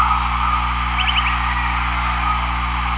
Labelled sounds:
Upland Sandpiper (Bartramia longicauda)
- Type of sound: nocturnal flight call
- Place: Xochimilco (near Ciudad de México), Ciudad de México, Mexico
- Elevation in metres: 2300
- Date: 2020-09-02 05:30
- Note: mic 21C lite